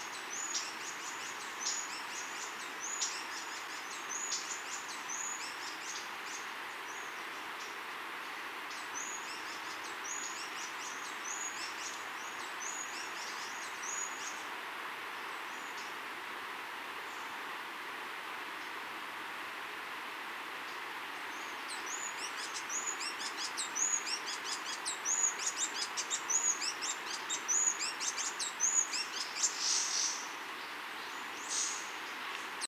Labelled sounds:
Dusky-throated Hermit (Phaethornis squalidus)
- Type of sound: song